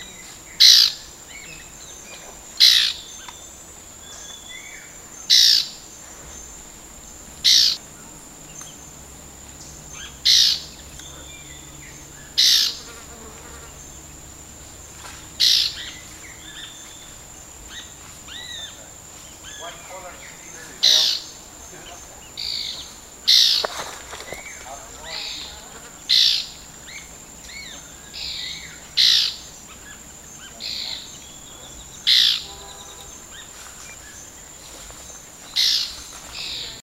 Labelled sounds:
Dusky Antbird (Cercomacroides tyrannina)
- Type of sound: call